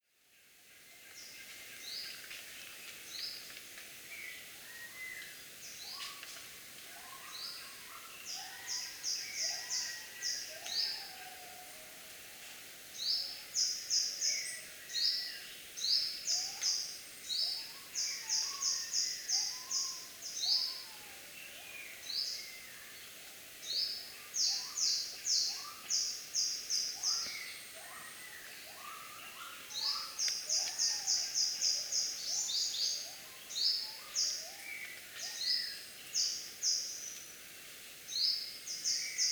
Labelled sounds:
Olive-backed Sunbird (Cinnyris jugularis)
- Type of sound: song
- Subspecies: flammaxillaris
- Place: Khlong Suan, Khlong Saeng Wildlife Sanctuary, Suratthani Province, Thailand
- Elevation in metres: 110
- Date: 2016-01-22 06:45